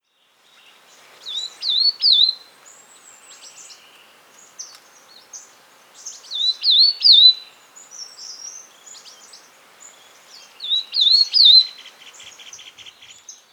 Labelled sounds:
Bar-throated Minla (Actinodura strigula)
- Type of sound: song
- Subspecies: strigula
- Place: Lalitpur (near Godawari), Bagmati, Central Development Region, Nepal
- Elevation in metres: 2200
- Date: 2023-03-26 09:51